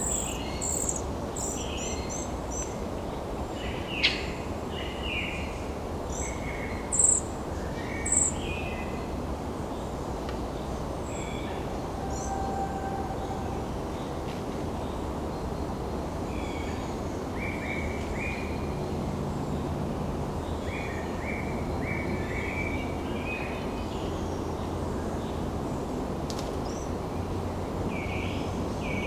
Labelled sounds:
Collared Flycatcher (Ficedula albicollis)
- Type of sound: begging call